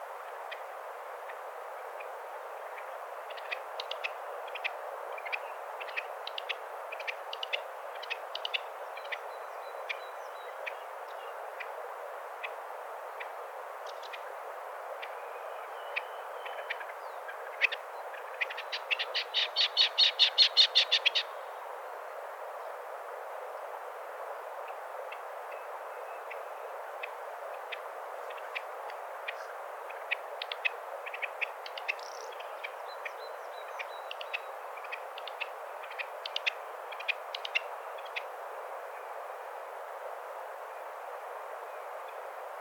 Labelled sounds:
Rock Partridge (Alectoris graeca)
- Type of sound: song
- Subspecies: saxatilis
- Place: Innertkirchen, Oberhasli, Canton of Bern, Switzerland
- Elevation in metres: 2000
- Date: 2022-05-30 11:00